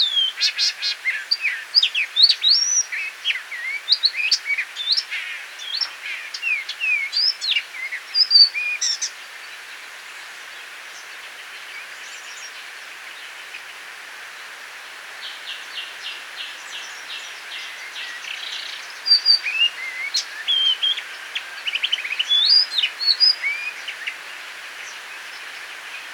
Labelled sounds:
Mountain Yellow Warbler (Iduna similis)
- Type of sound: song